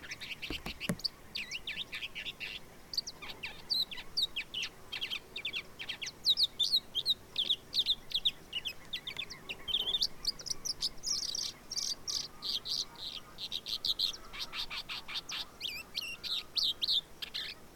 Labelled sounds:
White-banded Mockingbird (Mimus triurus)
- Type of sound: song